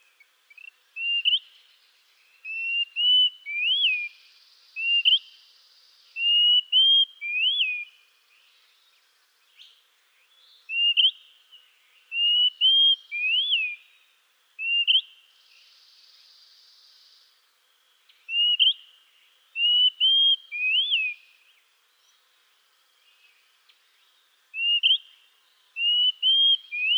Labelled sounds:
Greater Pewee (Contopus pertinax)
- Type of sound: song